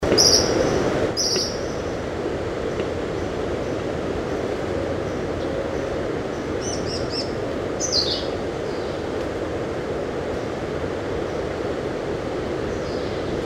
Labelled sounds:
Lesser Greenlet (Pachysylvia decurtata)
- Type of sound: call
- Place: Tortugero, Limon, Costa Rica
- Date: 2009-04-16 8:28